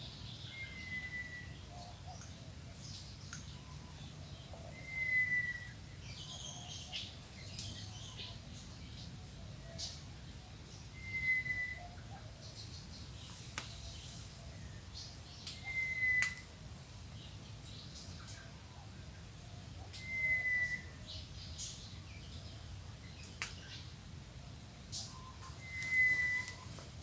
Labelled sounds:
Mangrove Robin (Peneothello pulverulenta)
- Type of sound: song